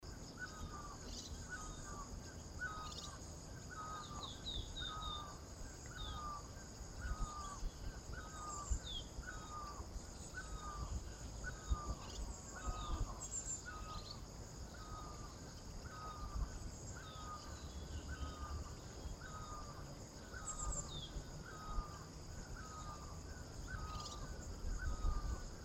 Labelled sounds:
Black-chinned Yuhina (Yuhina nigrimenta)
- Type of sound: call
- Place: Tashiding, West Sikkim, India
- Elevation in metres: 1400
- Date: 2017-05-27 11:41